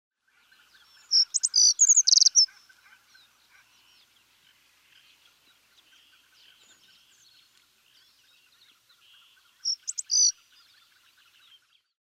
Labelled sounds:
Brown Accentor (Prunella fulvescens)
- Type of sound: song
- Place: Mountains near Chaka, Qinghai, China
- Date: 2019-07-09 08:00